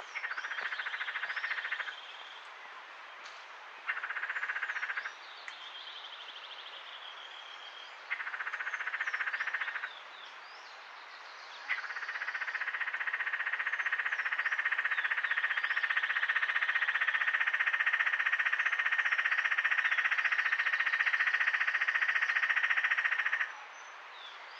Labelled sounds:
Red-fronted Coua (Coua reynaudii)
- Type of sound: Call